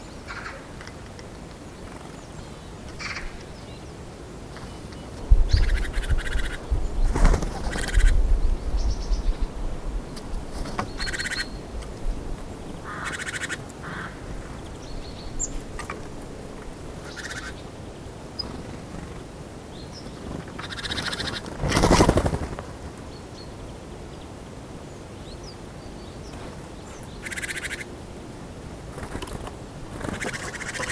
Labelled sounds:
Great Tit (Parus major)